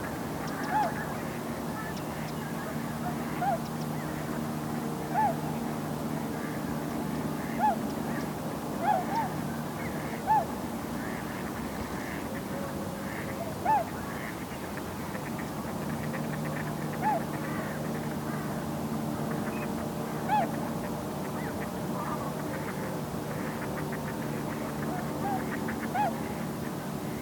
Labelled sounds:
Tundra Swan (Cygnus columbianus)
- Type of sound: call
- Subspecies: bewickii
- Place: Essen, Antwerpen, Vlaanderen, Belgium
- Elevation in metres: 20
- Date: 2020-12-08 08:00